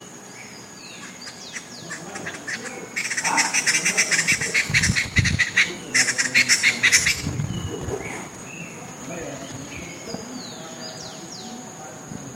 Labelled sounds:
Band-backed Wren (Campylorhynchus zonatus)
- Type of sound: call
- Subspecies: costaricensis
- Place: CATIE campus, Turrialba, Costa Rica
- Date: 2010-03-14 16:35